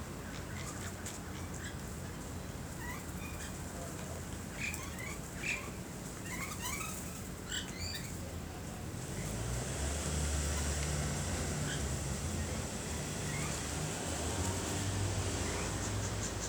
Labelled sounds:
Common Myna (Acridotheres tristis)
- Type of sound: song